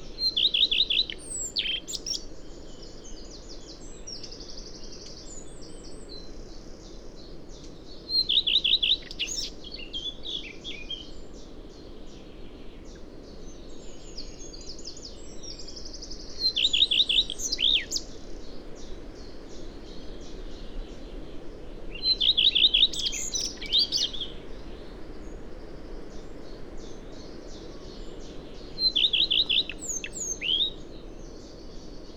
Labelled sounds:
Common Redstart (Phoenicurus phoenicurus)
- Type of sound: song